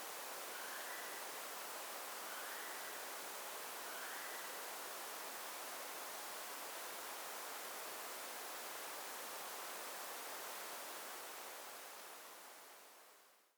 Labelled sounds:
Great Spotted Kiwi (Apteryx haastii)
- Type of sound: duet